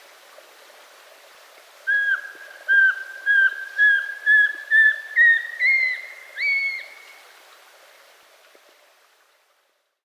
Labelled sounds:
Eurasian Pygmy Owl (Glaucidium passerinum)
- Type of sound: song
- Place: Grünenbergpass, Bern, Switzerland
- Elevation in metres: 1600
- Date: 2021-09-28 12:30
- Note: same ind. as XC681719, autumnal song